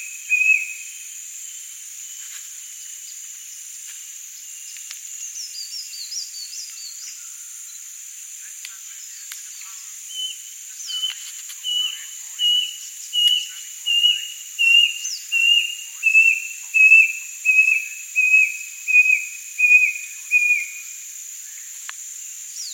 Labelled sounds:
Brush Cuckoo (Cacomantis variolosus)
- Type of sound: song